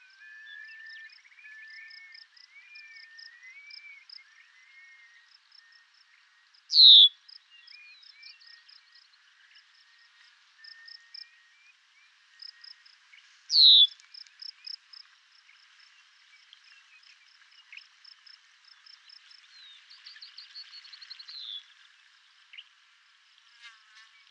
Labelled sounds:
Long-billed Curlew (Numenius americanus)